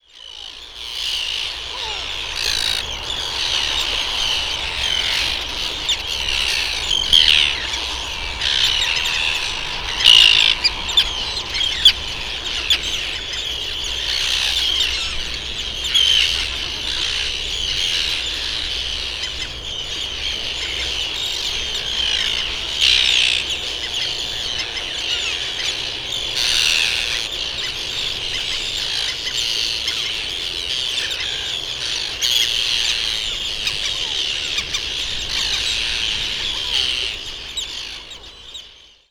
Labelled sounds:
Arctic Tern (Sterna paradisaea)
- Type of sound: alarm call, flight call, song
- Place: Hadsel, Nordland, Norway
- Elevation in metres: 90
- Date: 2015-07-15 15:30